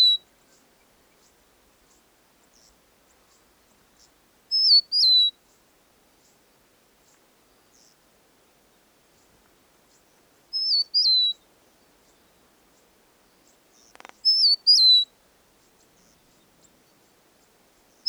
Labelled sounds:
Rufous-naped Lark (Mirafra africana)
- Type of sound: call